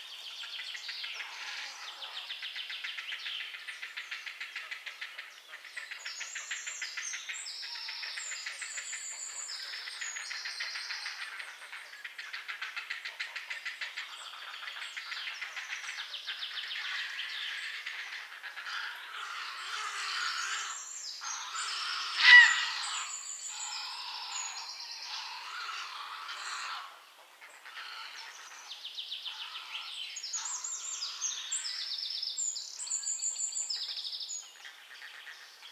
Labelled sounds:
Grey Heron (Ardea cinerea)